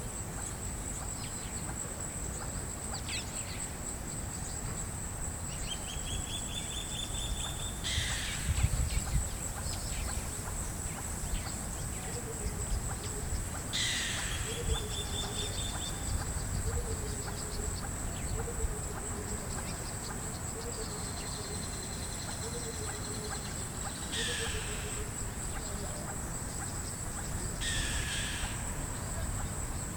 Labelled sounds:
Gabar Goshawk (Micronisus gabar)
- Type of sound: call